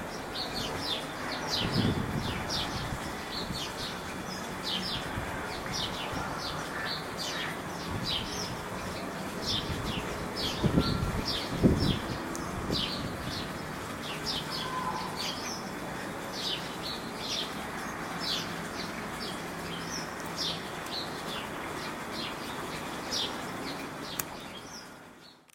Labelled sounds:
House Sparrow (Passer domesticus)
- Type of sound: call